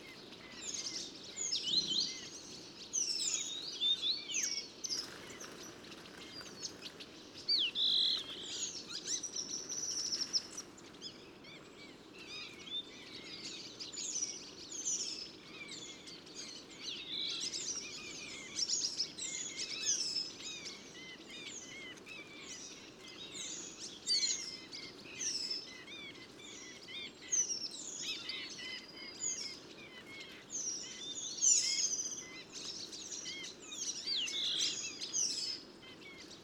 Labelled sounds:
Taiwan Yuhina (Yuhina brunneiceps)
- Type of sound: call